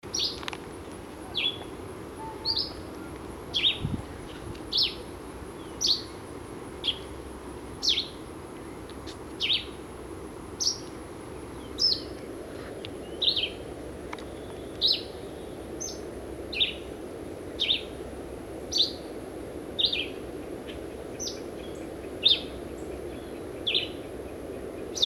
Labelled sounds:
Yellow-green Vireo (Vireo flavoviridis)
- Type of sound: song
- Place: Grand Isle State Park, Jefferson Parish, Louisiana, United States
- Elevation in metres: 0
- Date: 2015-06-12 16:30